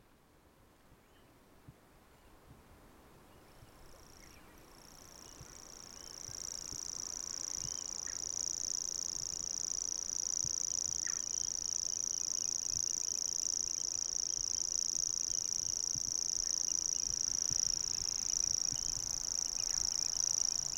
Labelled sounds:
Common Grasshopper Warbler (Locustella naevia)
- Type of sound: song
- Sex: male
- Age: adult
- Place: Derrycassan, Ireland
- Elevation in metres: 20
- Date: 2020-07-11 08:30
- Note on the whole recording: Prolonged singing from territorial male singing at close range on top of shrubby willow on edge of damp pasture not far inland from shore. Singing to playback